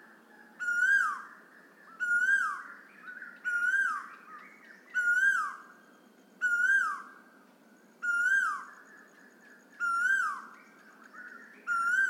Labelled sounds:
Asian Koel (Eudynamys scolopaceus)
- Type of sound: song